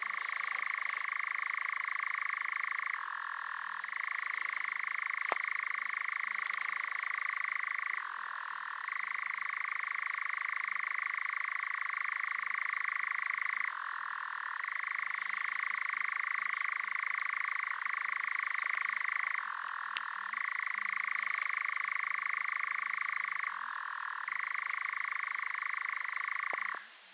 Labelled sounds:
European Nightjar (Caprimulgus europaeus)
- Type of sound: song
- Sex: male
- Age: adult
- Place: Plourivo, Côtes-d'Armor, Bretagne, France
- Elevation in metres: 90
- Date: 2020-07-10 00:30
- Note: On the heathland